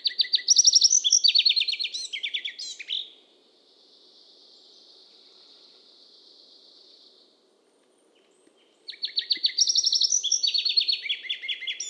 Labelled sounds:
Taiga Flycatcher (Ficedula albicilla)
- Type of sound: alarm call, call, song
- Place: Slyudyansky District, Irkutskaya oblast, Russian Federation
- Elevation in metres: 500
- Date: 2019-06-27 05:00